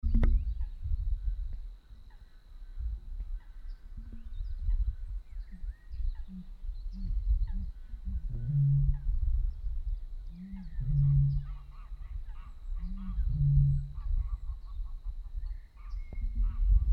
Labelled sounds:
Eurasian Bittern (Botaurus stellaris)
- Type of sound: song
- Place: Gmina Milicz (near Tworzymirki), milicki, Województwo dolnośląskie, Poland
- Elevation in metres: 110
- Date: 2017-04-27 20:00
- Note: Full sequence of mating call. At the beginning you can hear bill-clapping and then pumping air into the oesophagus. The recording was made from a distance of about 7 m